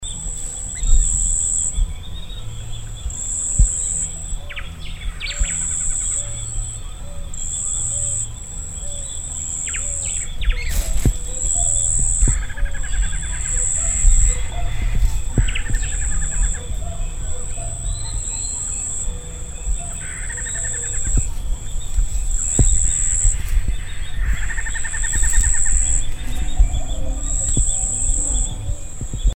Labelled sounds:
Black-crested Antshrike (Sakesphorus canadensis)
- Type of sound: song
- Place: Coloso, Sucre, Montes de Maria, Colombia
- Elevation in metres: 300
- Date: 2011-08-08 08:00